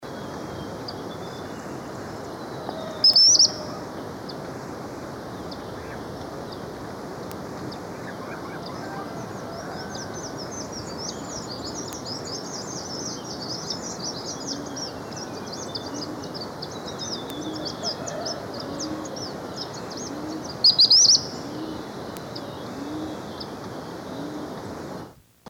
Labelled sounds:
Streak-throated Bush Tyrant (Myiotheretes striaticollis)
- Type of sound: call, chase call
- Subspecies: striaticollis
- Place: Carchi: Loma Laurel, Ecuador
- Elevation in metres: 2350
- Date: 1997-08-11